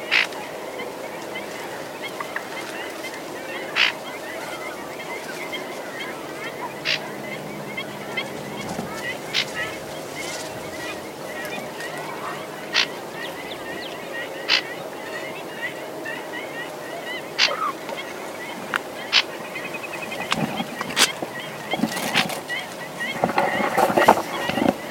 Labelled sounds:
Eurasian Reed Warbler (Acrocephalus scirpaceus)